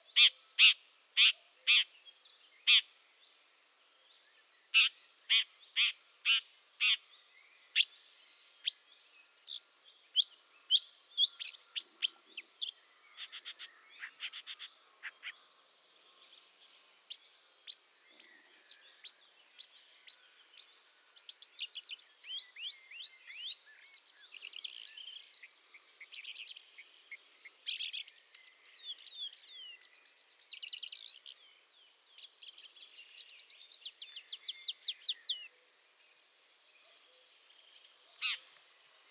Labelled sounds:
Red-backed Shrike (Lanius collurio)